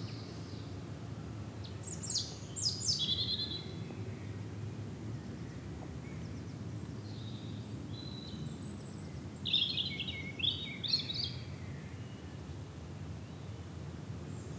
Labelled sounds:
European Robin (Erithacus rubecula)
- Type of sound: song